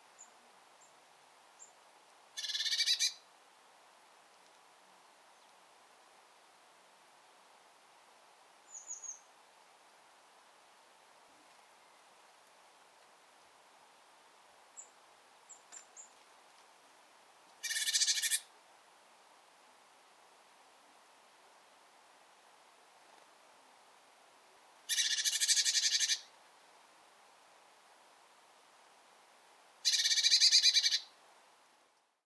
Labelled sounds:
Eurasian Blue Tit (Cyanistes caeruleus)
- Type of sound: call